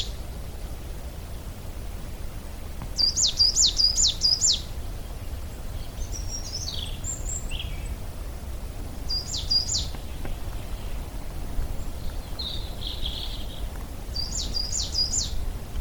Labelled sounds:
Coal Tit (Periparus ater)
- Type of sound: song